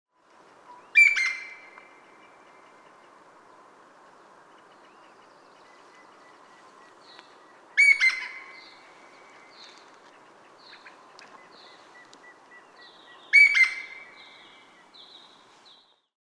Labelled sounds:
Scaly-bellied Woodpecker (Picus squamatus)
- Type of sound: call
- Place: Chopta, Kedarnath NP, Uttarakhand, India
- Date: 2019-04-18 09:30